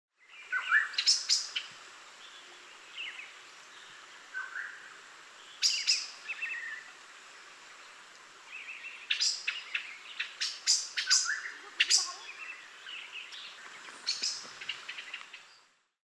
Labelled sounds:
Tickell's Thrush (Turdus unicolor)
- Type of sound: call
- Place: Sattal, Nainital, Uttarakhand, India
- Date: 2019-04-13 17:30